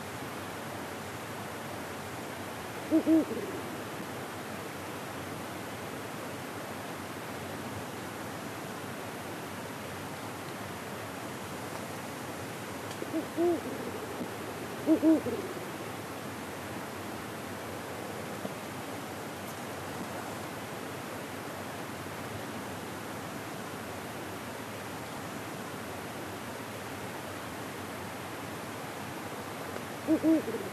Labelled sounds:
Lesser Horned Owl (Bubo magellanicus)
- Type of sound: song